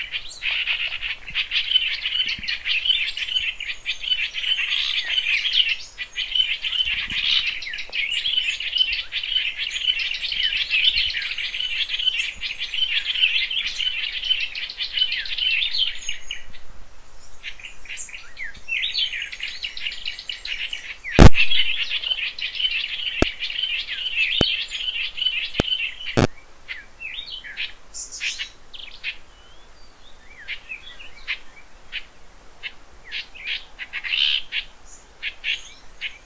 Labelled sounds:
Cape Batis (Batis capensis)